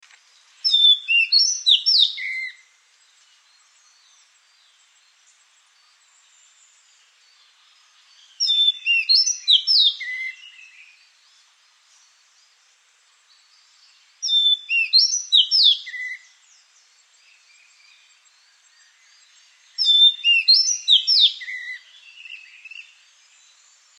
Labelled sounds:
Madagascar Magpie-Robin (Copsychus albospecularis)
- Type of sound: song
- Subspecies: pica
- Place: Ampijoroa Station, Ankarafonsika NP, Mahajanga Prov., Madagascar
- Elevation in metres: 120
- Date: 2010-11-23 5:48